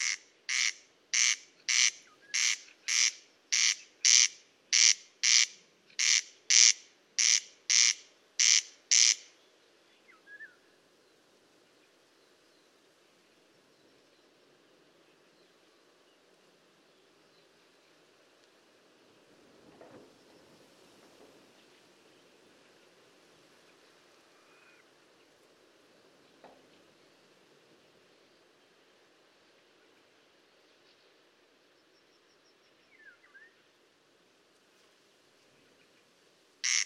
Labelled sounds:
Corn Crake (Crex crex)
- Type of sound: song